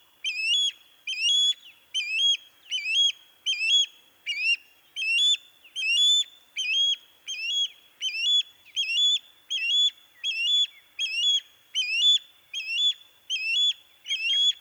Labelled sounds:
Western Osprey (Pandion haliaetus)